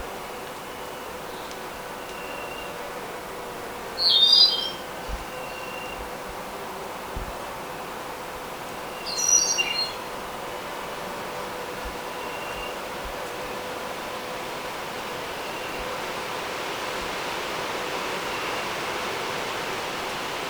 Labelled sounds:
Ruddy-capped Nightingale-Thrush (Catharus frantzii)
- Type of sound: song